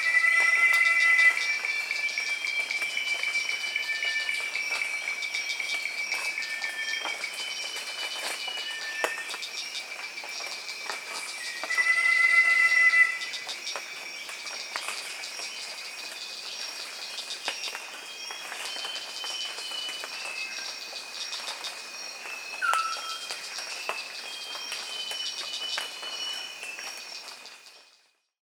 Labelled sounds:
Banded Yellow Robin (Gennaeodryas placens)